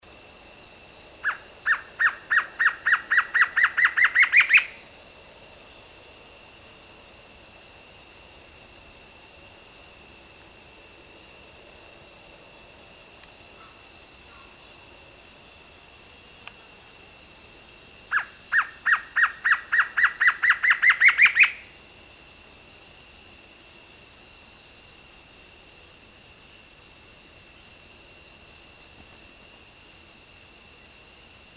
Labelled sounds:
Black-crested Antshrike (Sakesphorus canadensis)
- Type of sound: Song
- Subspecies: intermedius
- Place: Finca La Pradera, Parroquia Remolinos, Municipio Puerto Lopez, Meta, Colombia
- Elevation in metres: 400
- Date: 2000-04-21